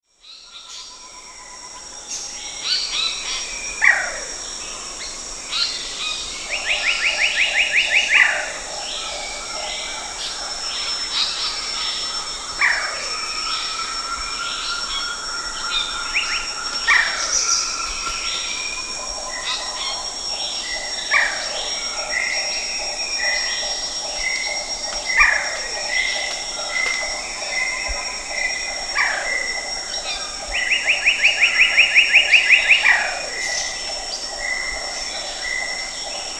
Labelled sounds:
Bornean Banded Pitta (Hydrornis schwaneri)
- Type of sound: call
- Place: Danum Valley, Sabah, Borneo, Malaysia
- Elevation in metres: 300